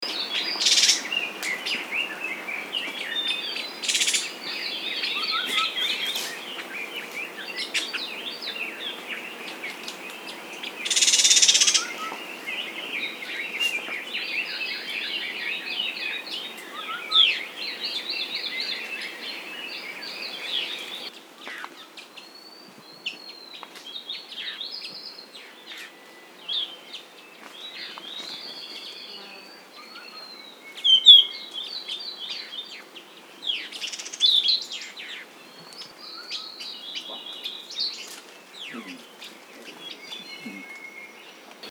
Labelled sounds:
Grey-headed Parrotbill (Psittiparus gularis)
- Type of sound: call
- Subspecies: transfluvialis
- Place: Laojunshan NP, Yibin, Sichuan, China
- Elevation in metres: 1400
- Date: 2013-05-22 08:15